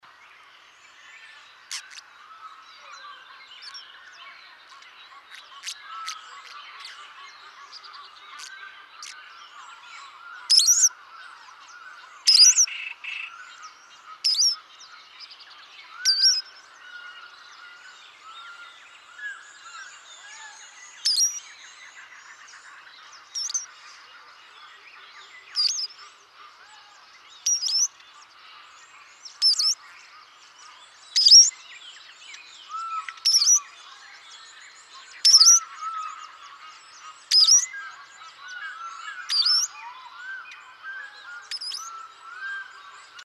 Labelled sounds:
Black-winged Lovebird (Agapornis taranta)
- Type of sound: call
- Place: Lake Awassa, Ethiopia
- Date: 2015-12-18 7:00